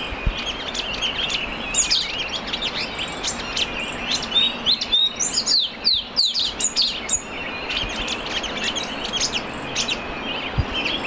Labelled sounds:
Greyish-crowned Leafbird (Chloropsis lazulina)
- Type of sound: song